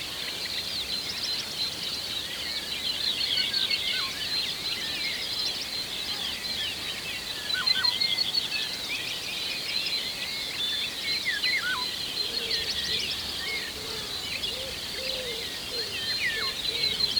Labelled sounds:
Eurasian Golden Oriole (Oriolus oriolus)